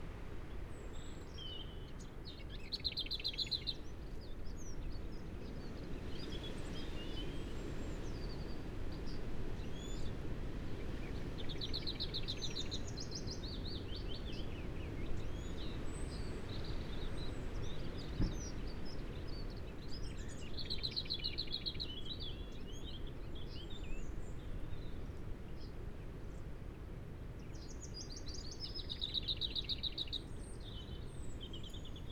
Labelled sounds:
Lesser Whitethroat (Curruca curruca)
- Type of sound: song
- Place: Ryedale District (near West Lutton), North Yorkshire, England, United Kingdom
- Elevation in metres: 100
- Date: 2016-05-02 06:15